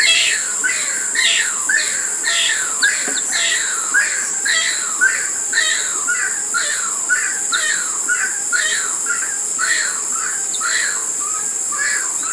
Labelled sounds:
Pale-vented Bush-hen (Amaurornis moluccana)
- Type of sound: call
- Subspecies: moluccana
- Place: North Moluccas, Indonesia
- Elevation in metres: 100
- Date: 2013-09-10 10:20